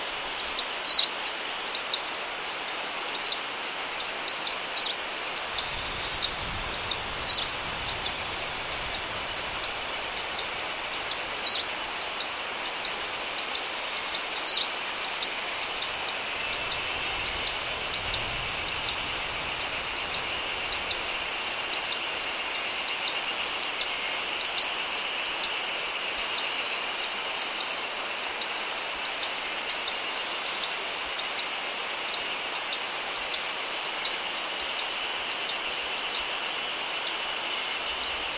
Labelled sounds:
Claudia's Leaf Warbler (Phylloscopus claudiae)
- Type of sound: call
- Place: Foping Nature Reserve, Qinling Mountains, Shaanxi, China
- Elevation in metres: 1600
- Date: 2015-05-27 16:00